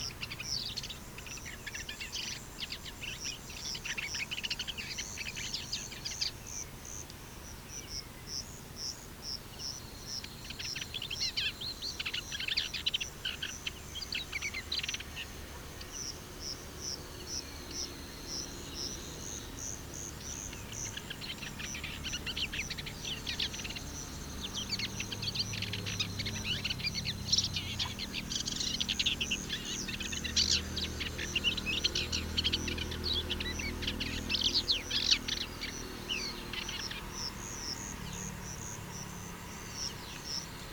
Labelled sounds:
Booted Warbler (Iduna caligata)
- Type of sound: song
- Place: saldi pond, India
- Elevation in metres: 110
- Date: 2016-02-04 07:30